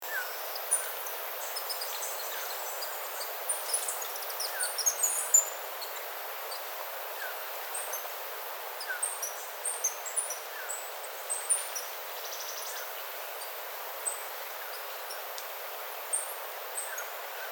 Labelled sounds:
Plain-colored Tanager (Tangara inornata)
- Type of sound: song
- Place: Pipeline Road, Colon, Panama
- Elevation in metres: 50
- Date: 2009-03-19 10:30